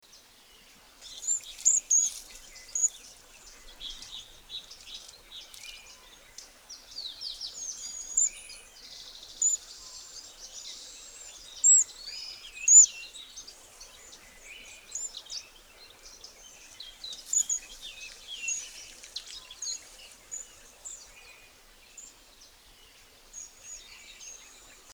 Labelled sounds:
Yellow-bellied Waxbill (Coccopygia quartinia)
- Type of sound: call
- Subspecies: quartinia
- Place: Harenna Forest, Ethiopia
- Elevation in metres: 2100
- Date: 2015-01-02 08:30
- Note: calls from a small group of this species moving through a weedy margin of a road through secondary forest